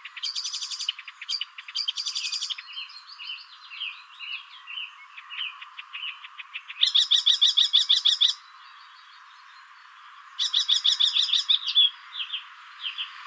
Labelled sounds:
Icterine Warbler (Hippolais icterina)
- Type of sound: song